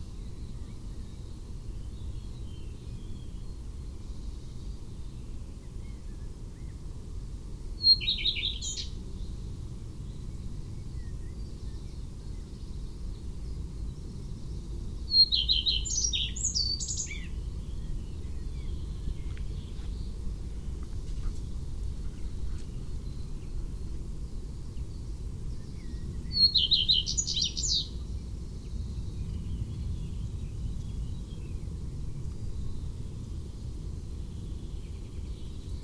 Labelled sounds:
Common Redstart (Phoenicurus phoenicurus)